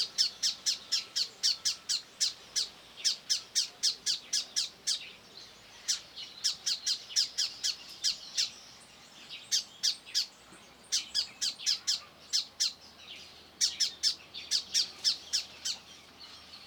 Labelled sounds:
Beautiful Sunbird (Cinnyris pulchellus)
- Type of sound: song